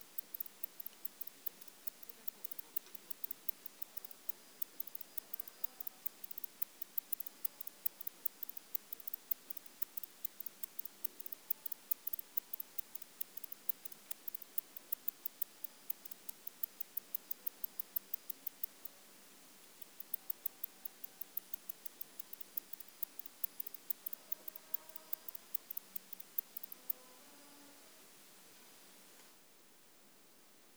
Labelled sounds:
Southern Saw-tailed Bush-cricket (Barbitistes fischeri)
- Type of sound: calling song